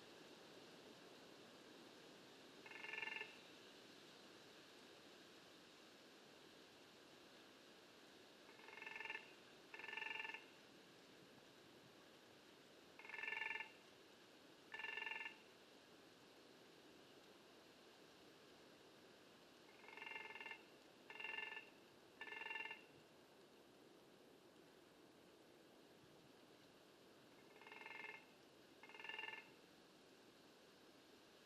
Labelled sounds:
Arizona Woodpecker (Leuconotopicus arizonae)
- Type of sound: drumming